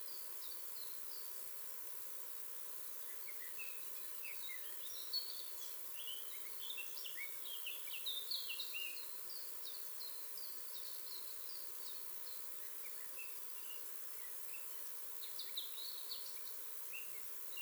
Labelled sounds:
Eurasian Blackcap (Sylvia atricapilla)
- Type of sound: song